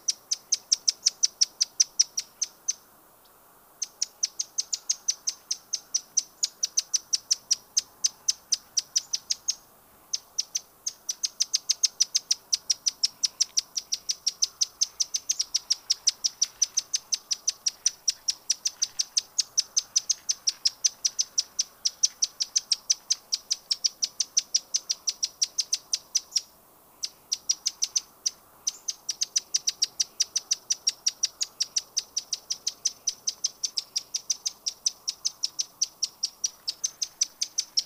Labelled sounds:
Verdin (Auriparus flaviceps)
- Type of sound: call